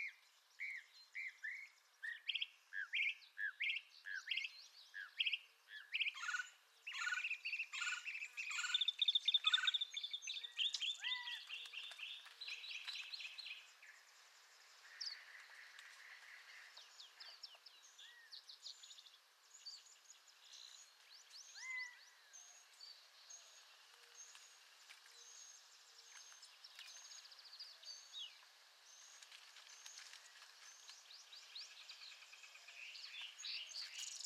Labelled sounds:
Curve-billed Thrasher (Toxostoma curvirostre)